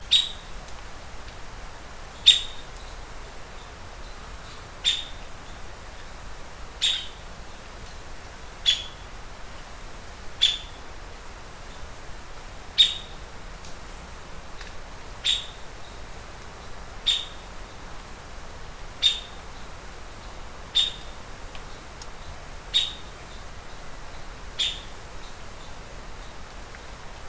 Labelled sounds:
White-spotted Woodpecker (Veniliornis spilogaster)
- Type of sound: call
- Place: Serra da Graciosa, Paraná, Brazil
- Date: 2004-08-08 09:30
- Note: ID certainty 100%. (Archiv. tape 333 side A track 26 seq. A)